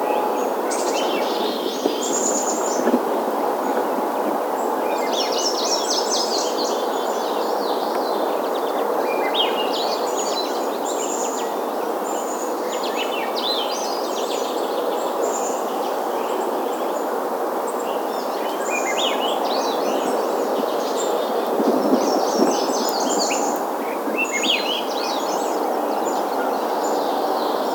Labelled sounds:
Swainson's Thrush (Catharus ustulatus)
- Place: Richardson Nature Center (near Bloomington), Hennepin County, Minnesota, United States
- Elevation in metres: 280
- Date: 2023-05-22 06:00